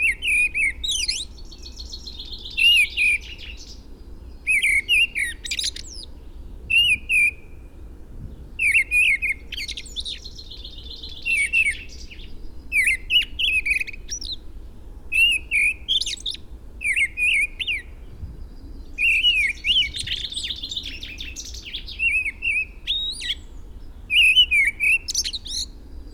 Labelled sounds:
Mistle Thrush (Turdus viscivorus)
- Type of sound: song